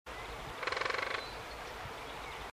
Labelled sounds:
Great Spotted Woodpecker (Dendrocopos major)
- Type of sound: drumming
- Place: parque de las corchuelas, dos hermanas, sevilla, andalucía, Spain
- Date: 2015-05-04